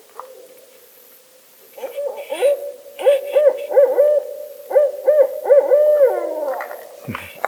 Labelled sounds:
Barred Owl (Strix varia)
- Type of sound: song
- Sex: male
- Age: adult
- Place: Juanita Lake Area, Siskiyou County, California, United States
- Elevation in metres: 1500
- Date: 2020-07-29 22:30